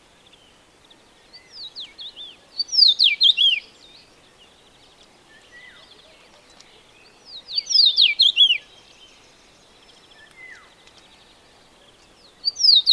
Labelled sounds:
Common Rosefinch (Carpodacus erythrinus)
- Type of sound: song